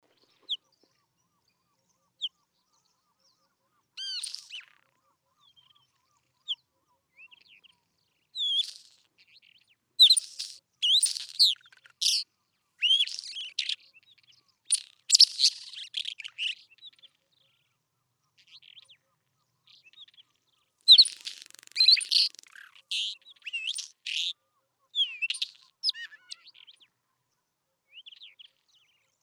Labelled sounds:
Isabelline Wheatear (Oenanthe isabellina)
- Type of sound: song
- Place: Telmen Nuur, Mongolia
- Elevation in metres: 2170
- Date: 2013-05-28 06:13